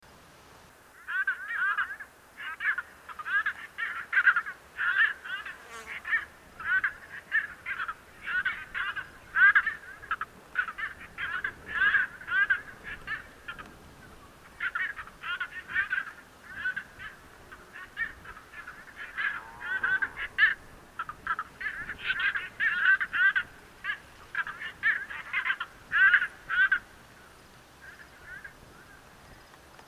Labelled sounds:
White-bellied Bustard (Eupodotis senegalensis)
- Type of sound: song
- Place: Awash National Park, Ethiopia
- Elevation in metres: 1000
- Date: 2014-12-24 17:30